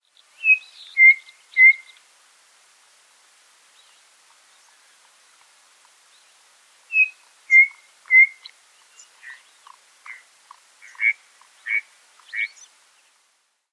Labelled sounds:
Chinspot Batis (Batis molitor)
- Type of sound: alarm call, song
- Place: Fish River war graves, Bathurst district, Eastern Cape, South Africa
- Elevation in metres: 150
- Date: 2022-06-04 08:53